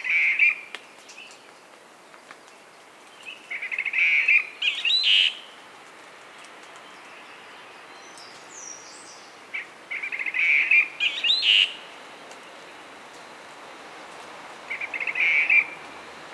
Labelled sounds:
Reunion Bulbul (Hypsipetes borbonicus)
- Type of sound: song